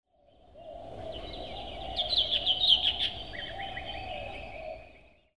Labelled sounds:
Light-vented Bulbul (Pycnonotus sinensis)
- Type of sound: song
- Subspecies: sinensis
- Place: Tianlin Community, Shanghai, China
- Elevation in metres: 10
- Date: 2022-04-08 06:30